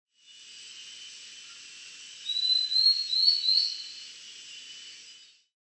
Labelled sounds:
Brown-capped Tyrannulet (Ornithion brunneicapillus)
- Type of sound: call
- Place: Plantation trail, Panama
- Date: 2015-02-21 7:00